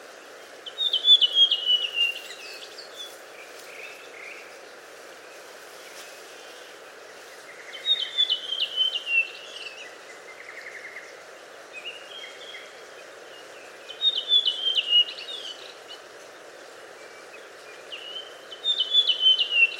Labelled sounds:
Redwing (Turdus iliacus)
- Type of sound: song
- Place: Dividal, Målselv, Troms, Norway
- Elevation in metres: 420
- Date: 2014-06-19 06:00